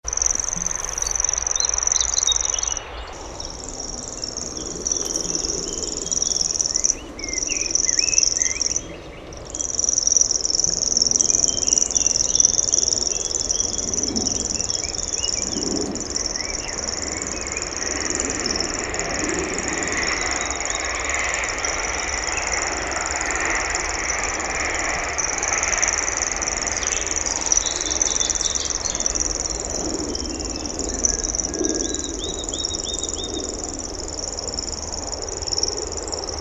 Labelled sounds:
Common Grasshopper Warbler (Locustella naevia)
- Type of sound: song
- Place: Iseo, Provincia di Brescia, Lombardia, Italy
- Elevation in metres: 190
- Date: 2016-04-29 08:37